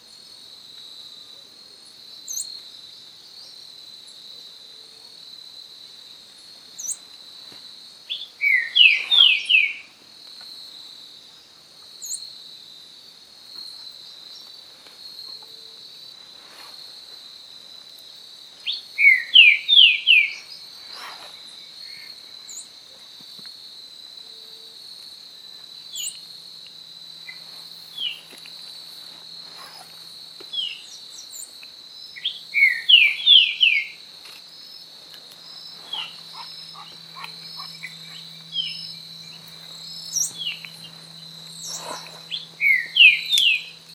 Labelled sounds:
Green-winged Saltator (Saltator similis)
- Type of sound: song